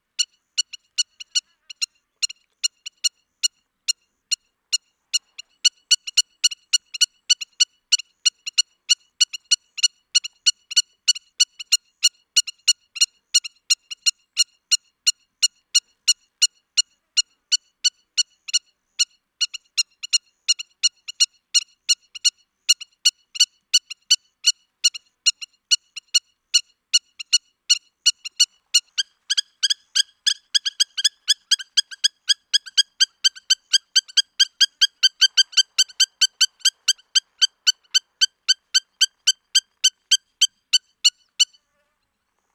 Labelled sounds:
Spur-winged Lapwing (Vanellus spinosus)
- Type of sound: call